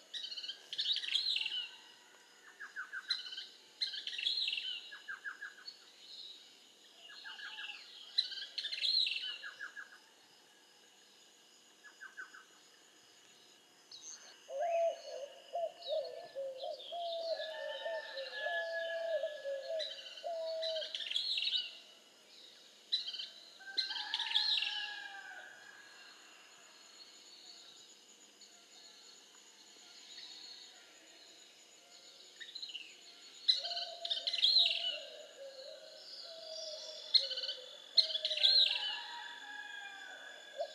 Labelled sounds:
Elf Owl (Micrathene whitneyi)
- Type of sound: call